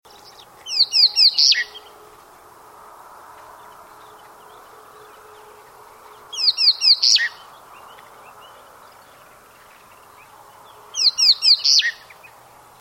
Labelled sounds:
Rattling Cisticola (Cisticola chiniana)
- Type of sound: call
- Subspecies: frater
- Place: Avis Dam, Windhoek, Namibia
- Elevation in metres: 1720
- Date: 2009-11-11 06:22